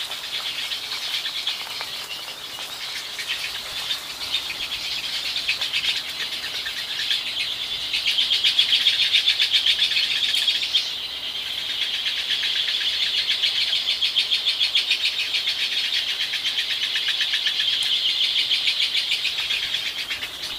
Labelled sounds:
Yellow-crowned Night Heron (Nyctanassa violacea)
- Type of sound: begging call